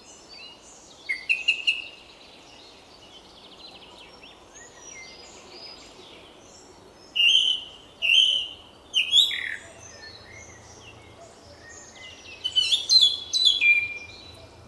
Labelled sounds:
Song Thrush (Turdus philomelos)
- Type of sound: song